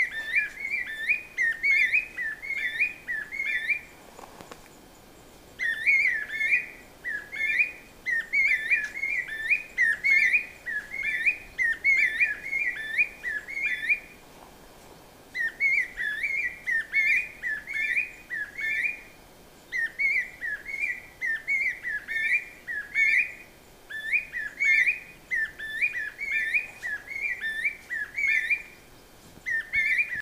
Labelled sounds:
Mount Victoria Babax (Pterorhinus woodi)
- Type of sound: song